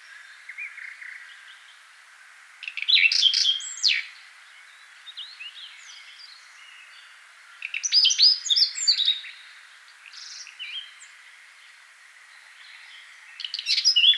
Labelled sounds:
Common Redstart (Phoenicurus phoenicurus)
- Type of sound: song